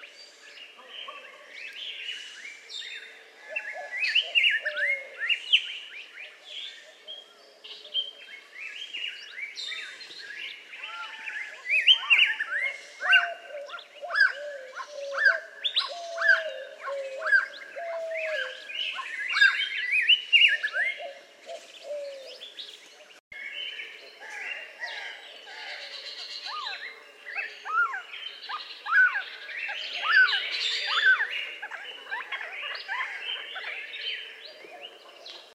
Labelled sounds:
Elegant Quail (Callipepla douglasii)
- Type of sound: song